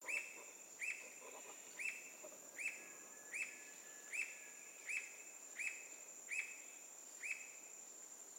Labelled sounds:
Squirrel Cuckoo (Piaya cayana)
- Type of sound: song
- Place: Bahía Drake (near Rancho Quemado), Osa, Provincia de Puntarenas, Costa Rica
- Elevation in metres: 40
- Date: 2024-01-11 16:30